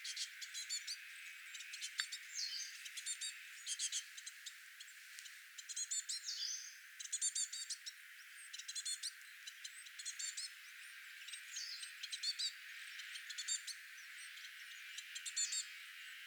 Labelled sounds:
Coal Tit (Periparus ater)
- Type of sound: call